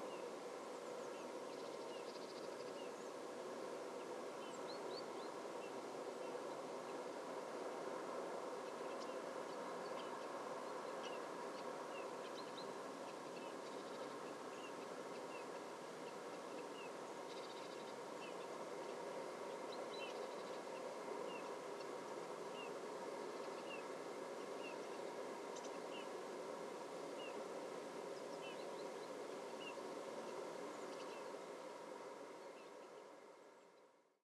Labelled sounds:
Hawfinch (Coccothraustes coccothraustes)
- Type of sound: flight call